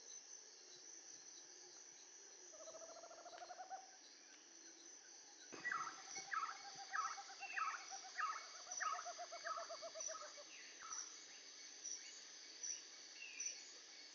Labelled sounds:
Tropical Screech Owl (Megascops choliba)
- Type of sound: song